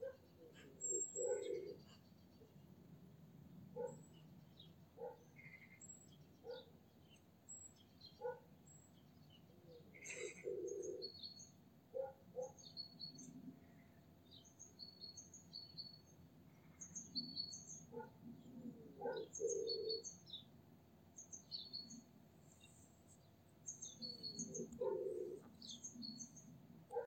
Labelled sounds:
Common Wood Pigeon (Columba palumbus)
- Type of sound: subsong